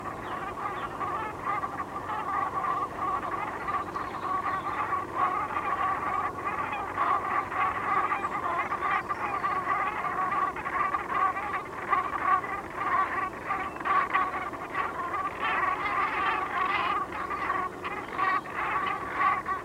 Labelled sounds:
Brant Goose (Branta bernicla)
- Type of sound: flight call
- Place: Vains, Manche, Normandie, France
- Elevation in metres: 10
- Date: 2022-01-12 15:00